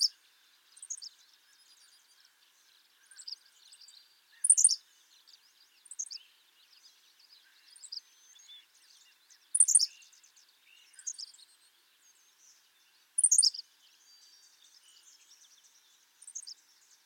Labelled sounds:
Henslow's Sparrow (Centronyx henslowii)
- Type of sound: song